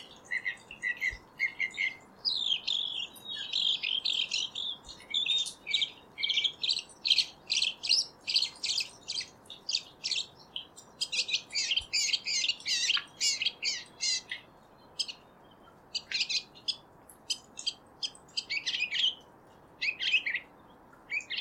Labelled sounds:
Northern Mockingbird (Mimus polyglottos)
- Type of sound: song